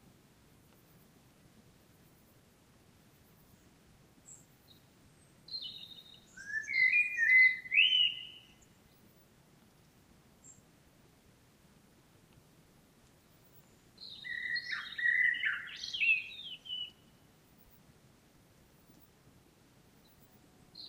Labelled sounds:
Common Blackbird (Turdus merula)
- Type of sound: song